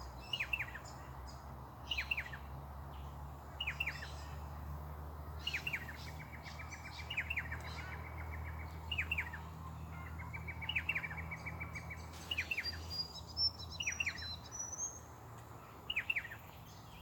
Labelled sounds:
Striated Pardalote (Pardalotus striatus)
- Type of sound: song